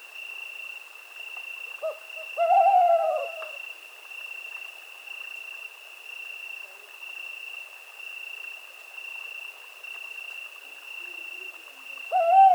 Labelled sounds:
Tawny Owl (Strix aluco)
- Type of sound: call